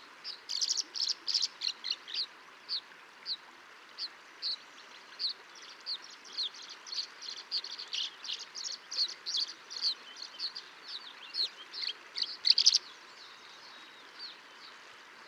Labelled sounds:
Tree Swallow (Tachycineta bicolor)